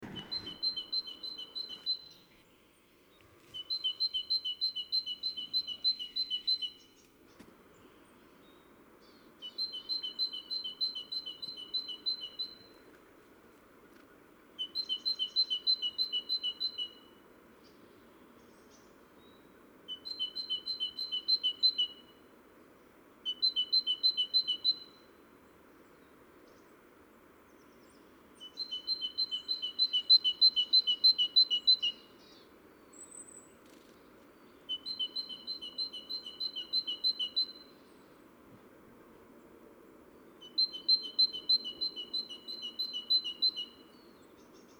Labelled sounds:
Great Tit (Parus major)
- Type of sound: song
- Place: Stange, Hedmark, Norway
- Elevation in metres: 150
- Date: 2020-03-12 08:34